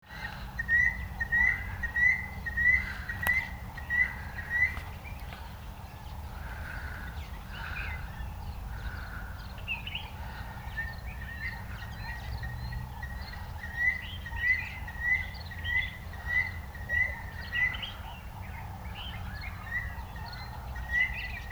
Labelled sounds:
Helmeted Guineafowl (Numida meleagris)
- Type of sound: call
- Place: Oliewenhuis, Bloemfontein, Free State, South Africa
- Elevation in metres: 1500
- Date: 2019-10-18 06:30